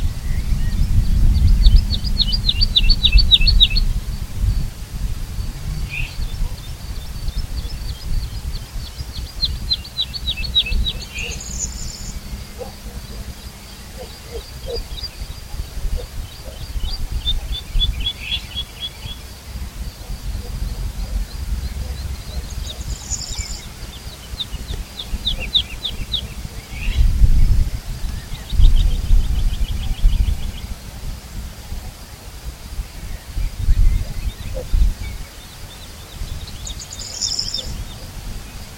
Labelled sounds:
Woodlark (Lullula arborea)
- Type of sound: song